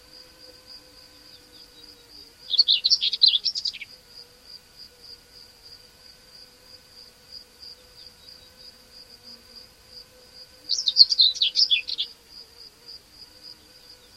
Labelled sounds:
Common Whitethroat (Curruca communis)
- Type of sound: song